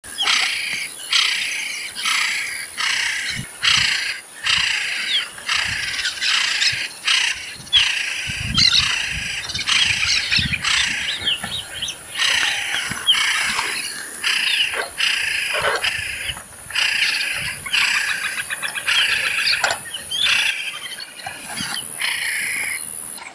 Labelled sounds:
Black-capped Donacobius (Donacobius atricapilla)
- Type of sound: song
- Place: Santa Rita do Novo Destino, Goiás, Chácara Jayrson, Brazil
- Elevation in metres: 500
- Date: 2018-11-16 9:04